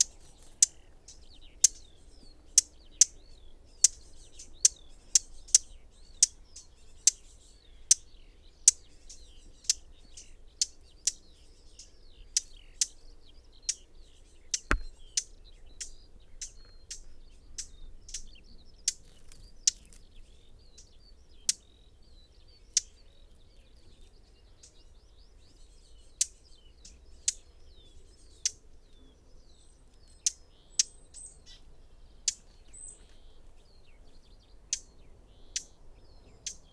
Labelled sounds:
Lesser Whitethroat (Curruca curruca)
- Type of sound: call
- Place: Ryedale District (near Weaverthorpe), North Yorkshire, England, United Kingdom
- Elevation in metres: 110
- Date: 2018-06-13 06:14